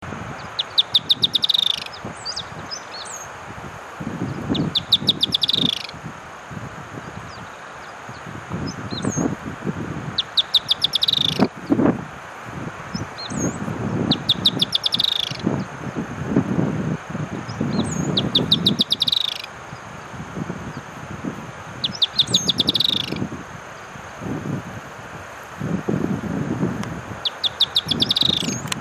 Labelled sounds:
Firewood-gatherer (Anumbius annumbi)
- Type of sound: song
- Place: Içara, Içara, Santa Catarina, Brazil
- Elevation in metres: 50
- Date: 2011-08-18 10:00